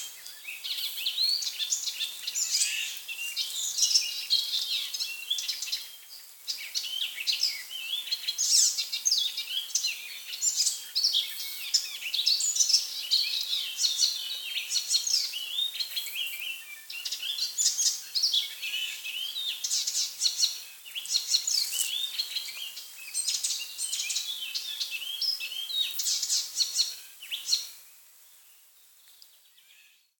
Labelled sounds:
Icterine Warbler (Hippolais icterina)
- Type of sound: song